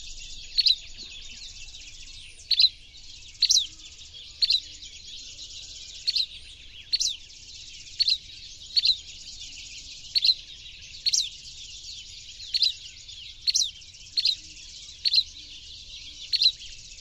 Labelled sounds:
Buff-breasted Flycatcher (Empidonax fulvifrons)
- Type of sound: song
- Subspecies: rubicundus
- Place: Isla de las aves, Atlacomulco, Estado de México, Mexico
- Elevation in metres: 2700
- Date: 2017-06-23 07:00